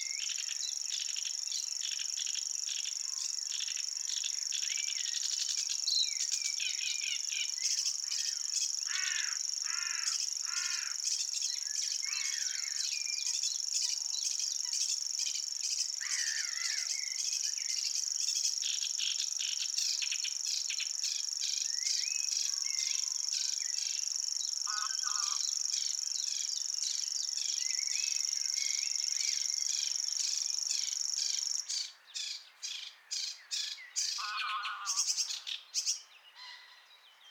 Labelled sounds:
Common Grasshopper Warbler (Locustella naevia)
- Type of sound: song